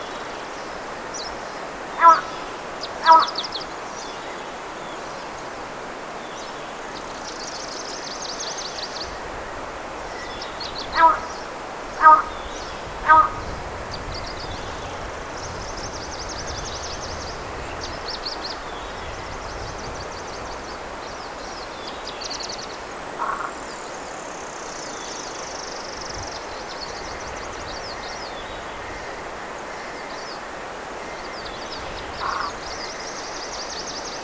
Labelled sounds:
Large-billed Crow (Corvus macrorhynchos)
- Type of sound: call
- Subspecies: colonorum
- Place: Mengbi Shan, Maerkang-Balangshan highway, Sichuan, China
- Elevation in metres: 4100
- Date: 2015-06-03 09:30